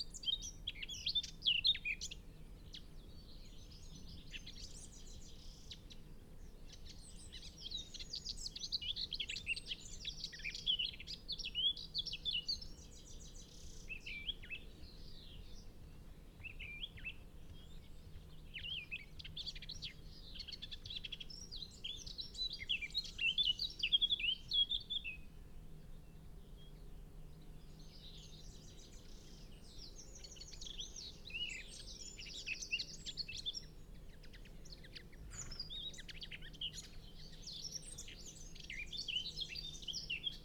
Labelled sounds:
Eurasian Blackcap (Sylvia atricapilla)
- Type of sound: song